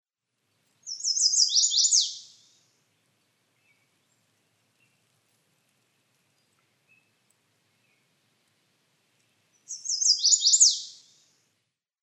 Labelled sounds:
Chestnut-sided Warbler (Setophaga pensylvanica)
- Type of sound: song
- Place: Green Lakes, Syracuse, NY, United States
- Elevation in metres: 50
- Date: 2008-05-12